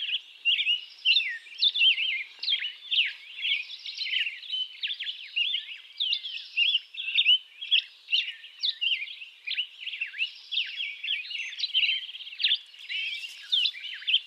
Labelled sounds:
Black-headed Grosbeak (Pheucticus melanocephalus)
- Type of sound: dawn song